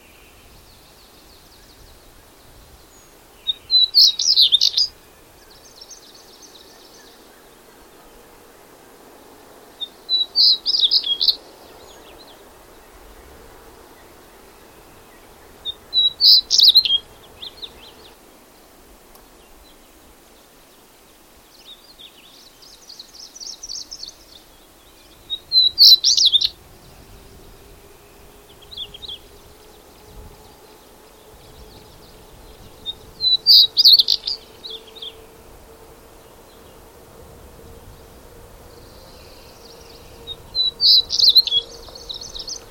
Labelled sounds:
White-bellied Redstart (Luscinia phaenicuroides)
- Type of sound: song